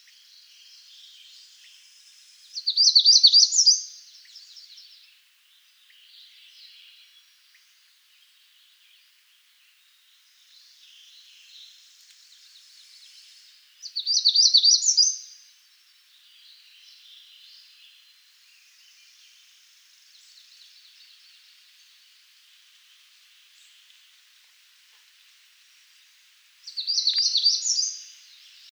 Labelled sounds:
Magnolia Warbler (Setophaga magnolia)
- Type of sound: song